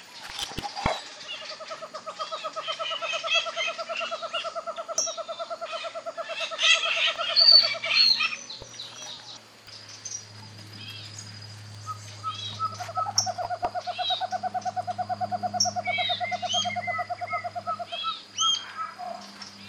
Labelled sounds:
Tropical Screech Owl (Megascops choliba)
- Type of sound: alarm call, call
- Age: adult
- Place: Santa Rita do Novo Destino, Goiás, Chácara Jayrson, Brazil
- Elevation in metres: 500
- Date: 2020-06-20 8:35